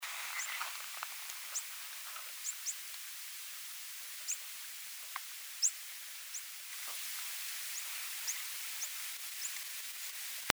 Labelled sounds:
White-winged Diuca Finch (Diuca speculifera)
- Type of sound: flight call
- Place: La Cumbre, near La Paz, La Paz, Bolivia
- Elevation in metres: 4600
- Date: 2008-09-18 07:00
- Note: Natural calls from a flyby individual over barren scree near bog